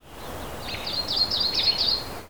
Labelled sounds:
Myrtle Warbler (Setophaga coronata)
- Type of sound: song
- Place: Trujillo Meadows CG, Conejos County, Colorado, United States
- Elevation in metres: 3100
- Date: 2016-06-12 05:48
- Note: Singing from a tall pine